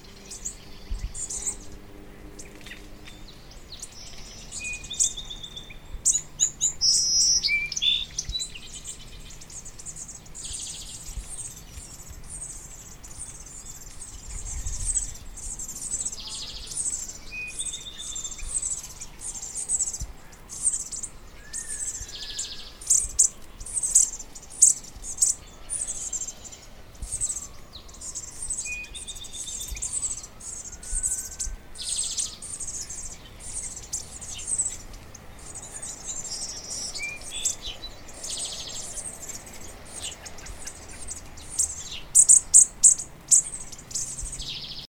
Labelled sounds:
American Bushtit (Psaltriparus minimus)
- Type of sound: call